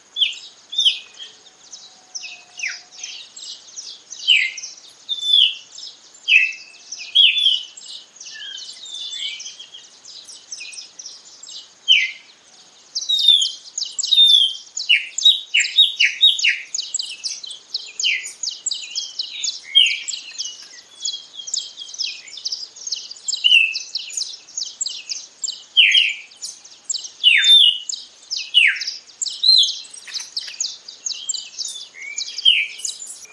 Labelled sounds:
Chopi Blackbird (Gnorimopsar chopi)
- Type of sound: song
- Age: adult
- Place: Firminópolis, Goiás, Brazil
- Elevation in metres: 600
- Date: 2022-03-18 6:03